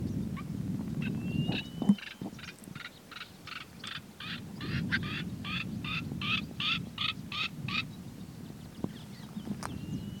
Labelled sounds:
Northern Black Korhaan (Afrotis afraoides)
- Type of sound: call
- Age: adult
- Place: Grassland area near Lockshoek, Jagersfontein, Free State, South Africa
- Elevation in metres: 1300
- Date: 2022-09-26 12:00